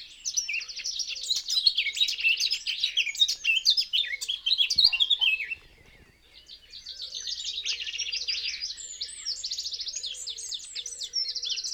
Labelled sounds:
Eurasian Blackcap (Sylvia atricapilla)
- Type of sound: song